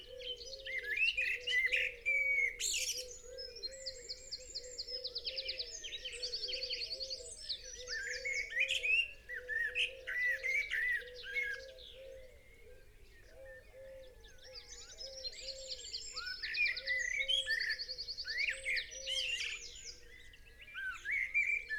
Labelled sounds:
Common Blackbird (Turdus merula)
- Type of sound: song